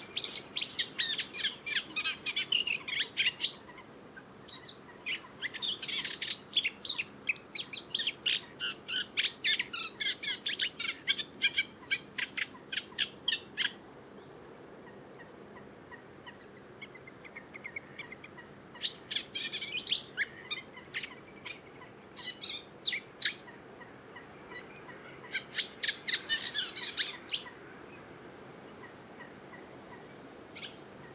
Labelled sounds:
Moustached Warbler (Acrocephalus melanopogon)
- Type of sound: song